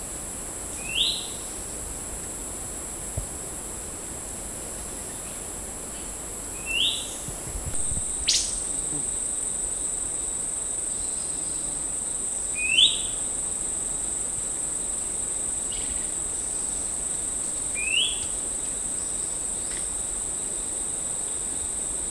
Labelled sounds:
Ferruginous Babbler (Pellorneum bicolor)